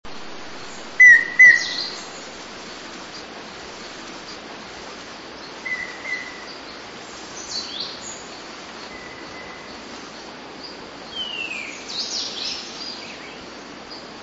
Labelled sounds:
Rufous-breasted Antthrush (Formicarius rufipectus)
- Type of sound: song
- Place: Lower road, near Pinas, El Oro, Ecuador
- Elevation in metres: 900
- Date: 1990-07-15